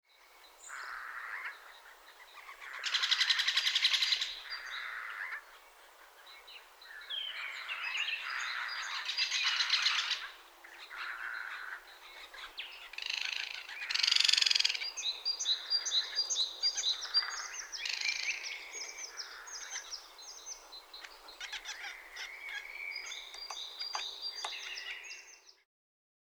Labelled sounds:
Great Spotted Woodpecker (Dendrocopos major)
- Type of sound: call
- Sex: male
- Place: Gmina Lipowiec Kościelny, mławski, mazowieckie, Poland
- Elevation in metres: 170
- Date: 2017-03-22 08:00